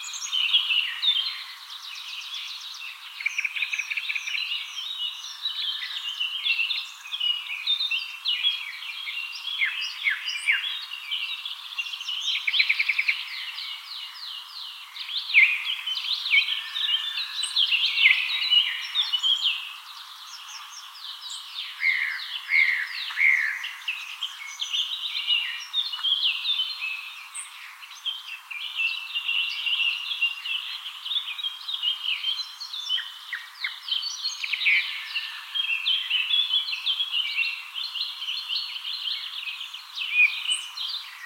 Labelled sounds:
Song Thrush (Turdus philomelos)
- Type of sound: song